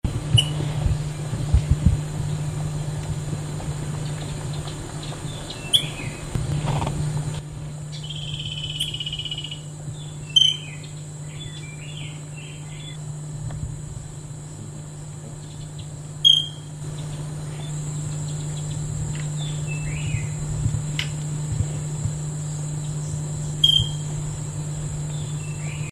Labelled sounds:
Scale-crested Pygmy Tyrant (Lophotriccus pileatus)
- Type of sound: call
- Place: Cerro Gaital, Anton, Cocle, Panama
- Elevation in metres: 900
- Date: 2006-05-09 09:00